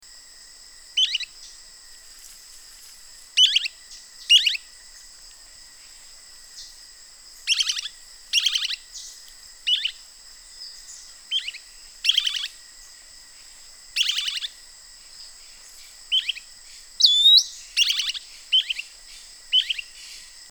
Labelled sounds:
Yellow-throated Flycatcher (Conopias parvus)
- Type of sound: call
- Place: Mitu, Vaupes, Colombia
- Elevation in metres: 190
- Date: 2011-06-13 13:00